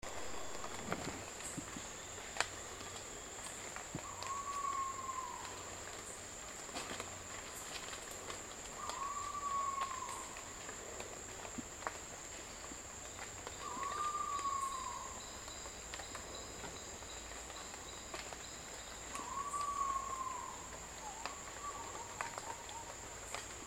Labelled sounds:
Pheasant Pigeon (Otidiphaps nobilis)
- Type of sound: call
- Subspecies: cervicalis
- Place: Km14 Boystown Road, Kiunga, Western Province, Papua New Guinea
- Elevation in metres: 30
- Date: 2013-08-05 08:00
- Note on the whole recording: A bird started calling in the forest, but would not come in and attempts to move it along to within sight failed, quite unusual to hear them here they are more usually in the hills. Presumably cervicalis as sounds like the Varirata birds